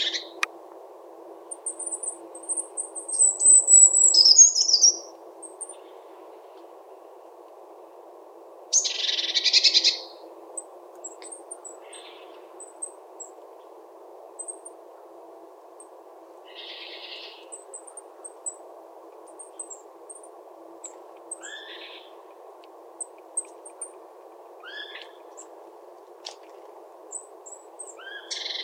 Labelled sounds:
Eurasian Blue Tit (Cyanistes caeruleus)
- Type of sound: alarm call